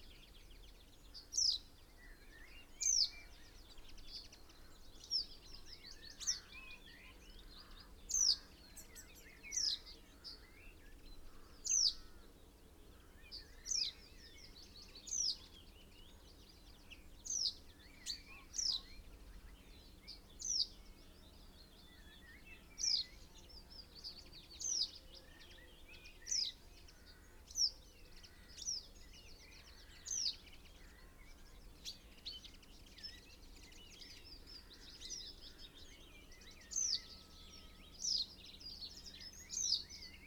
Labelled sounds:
Western Yellow Wagtail (Motacilla flava)